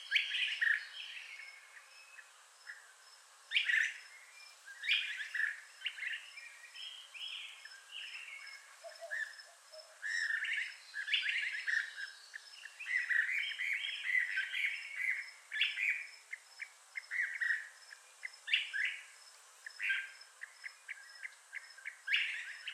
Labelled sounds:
Brown-crested Flycatcher (Myiarchus tyrannulus)